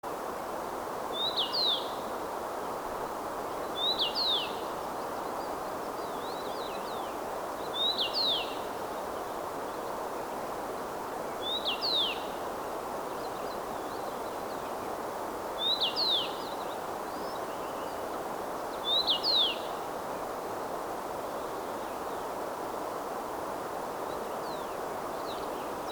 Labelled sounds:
Common Rosefinch (Carpodacus erythrinus)
- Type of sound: song
- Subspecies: grebnitskii
- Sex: male
- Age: adult
- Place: Momskiy Natsional'nyy Ulus, Sakha Republic, Russian Federation
- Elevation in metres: 420
- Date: 2021-06-16 21:30